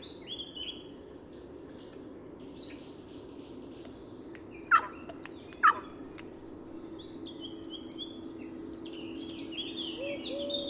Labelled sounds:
Carrion Crow (Corvus corone)
- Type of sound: call